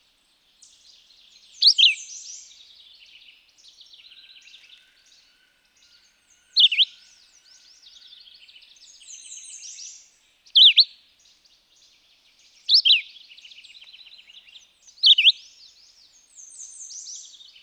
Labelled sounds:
Philadelphia Vireo (Vireo philadelphicus)
- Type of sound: song